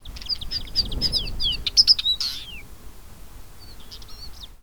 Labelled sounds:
Northern Wheatear (Oenanthe oenanthe)
- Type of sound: song, song in flight
- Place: Lasithi, Crete, Decentralized Administration of Crete, Greece
- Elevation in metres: 2100
- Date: 2022-05-30 13:00